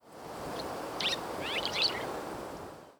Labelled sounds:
Red-rumped Swallow (Cecropis daurica)
- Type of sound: flight call
- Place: Zouiet El Mgaiez, Haouaria, Nabeul, Tunisia
- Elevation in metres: 10
- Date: 2016-02-28 12:35